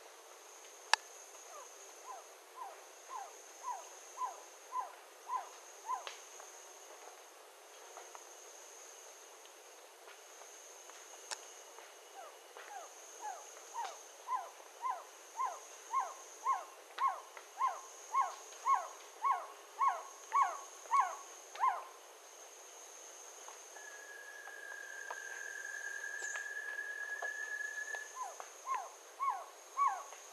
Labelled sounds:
Choco Trogon (Trogon comptus)